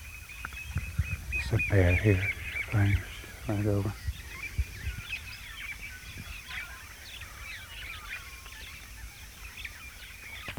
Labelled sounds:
Red-lored Amazon (Amazona autumnalis)
- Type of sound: call